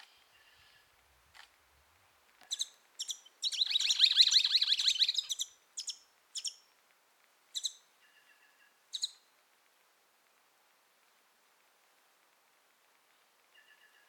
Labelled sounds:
Scimitar-billed Woodcreeper (Drymornis bridgesii)